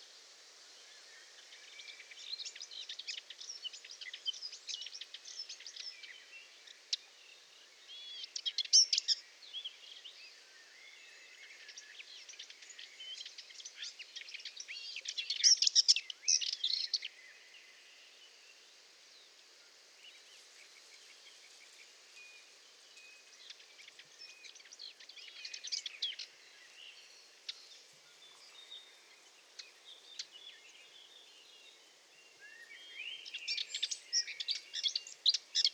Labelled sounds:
Eastern Subalpine Warbler (Curruca cantillans)